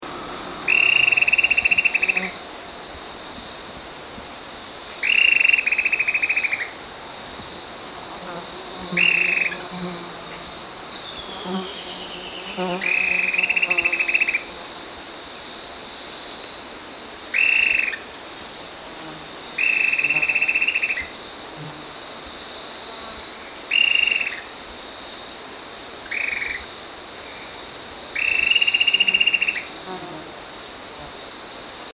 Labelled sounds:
Pale-eyed Pygmy Tyrant (Atalotriccus pilaris)
- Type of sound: flight call, song
- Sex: male
- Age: adult
- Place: Normandia, State of Roraima, Brazil
- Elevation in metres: 320
- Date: 2021-10-10 06:30